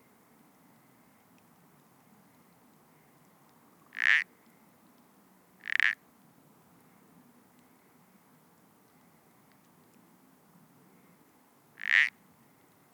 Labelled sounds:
Parsley Frog (Pelodytes punctatus)
- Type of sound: advertisement call